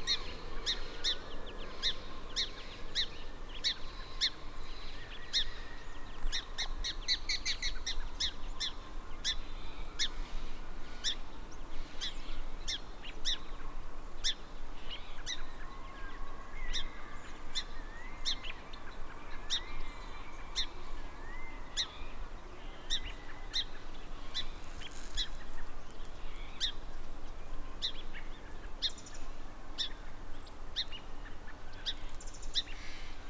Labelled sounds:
Song Sparrow (Melospiza melodia)
- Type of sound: call